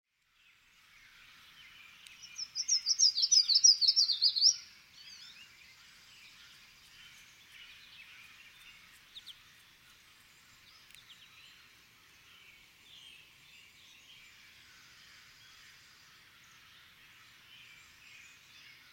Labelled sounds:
Yellow-throated Warbler (Setophaga dominica)
- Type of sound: song
- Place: Sewanee, Franklin County, Tennessee, United States
- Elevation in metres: 580
- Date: 2007-06-04 05:39